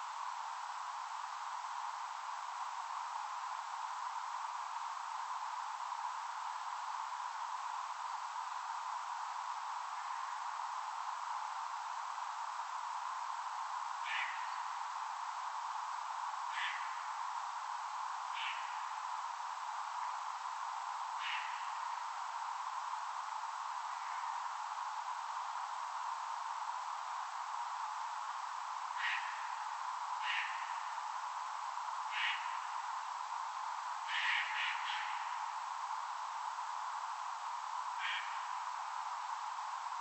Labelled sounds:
Eurasian Jay (Garrulus glandarius)
- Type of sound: call